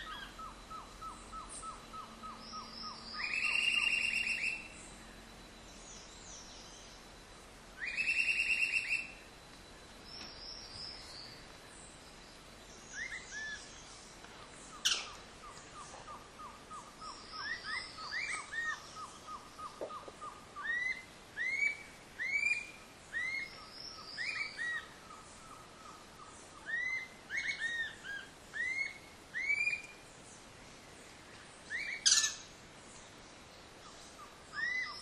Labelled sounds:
Grey-hooded Attila (Attila rufus)